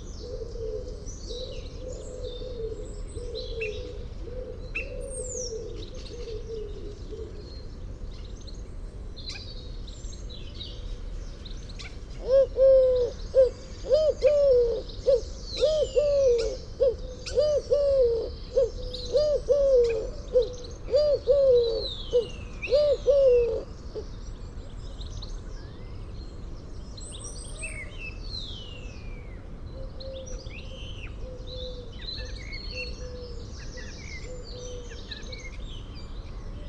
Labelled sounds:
Eurasian Collared Dove (Streptopelia decaocto)
- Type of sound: song